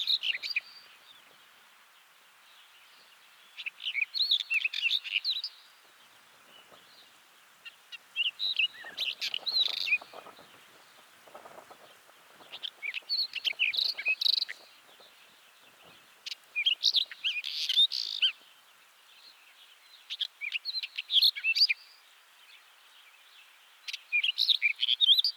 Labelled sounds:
Black Wheatear (Oenanthe leucura)
- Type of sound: song